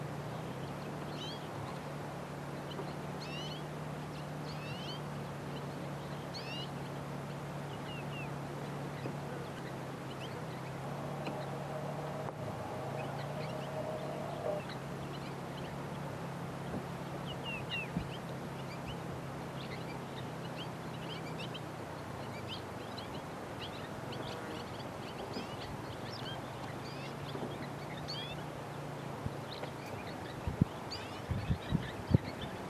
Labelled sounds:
Black-headed Canary (Serinus alario)
- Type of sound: call
- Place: Cradock, Stormberg District, Eastern Cape, South Africa
- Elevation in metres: 1200
- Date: 2017-05-20 11:30
- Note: Birds seen in a flock near a dam in the Karoo